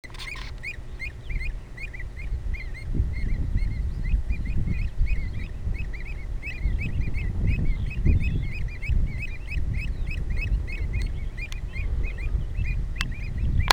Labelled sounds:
Pied Avocet (Recurvirostra avosetta)
- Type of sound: call
- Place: Vodopiine, Ukraine
- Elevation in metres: 0
- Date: 2018-06-09 12:00